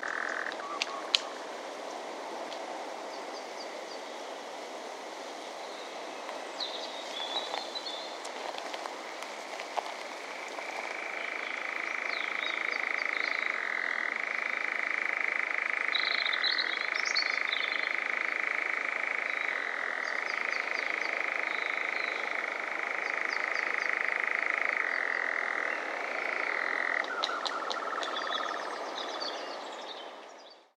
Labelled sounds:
European Nightjar (Caprimulgus europaeus)
- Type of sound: song